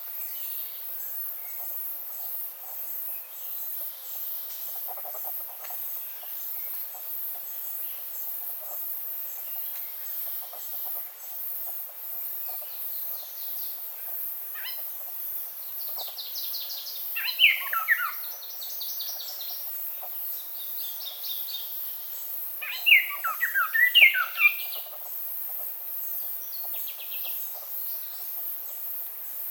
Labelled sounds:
African Hill Babbler (Sylvia abyssinica)
- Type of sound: song
- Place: Morungole Forest Reserve, Kaabong District, Northern Region, Uganda
- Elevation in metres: 2500
- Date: 2016-07-30 07:25